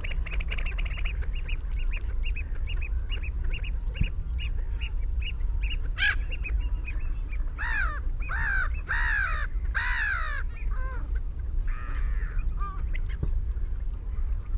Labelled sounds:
Black-headed Gull (Chroicocephalus ridibundus)
- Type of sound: call